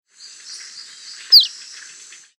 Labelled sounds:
Variable Seedeater (Sporophila corvina)
- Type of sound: call
- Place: Esquinas lodge, Piedras Blancas NP, Puntarenas, Costa Rica
- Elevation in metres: 100
- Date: 2010-03-21 15:15